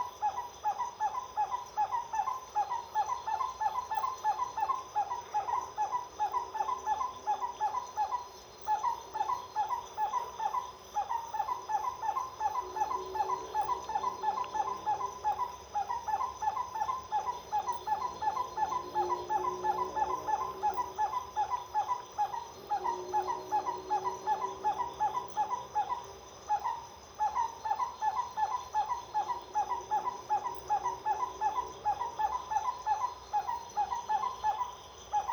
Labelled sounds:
Spot-winged Wood Quail (Odontophorus capueira)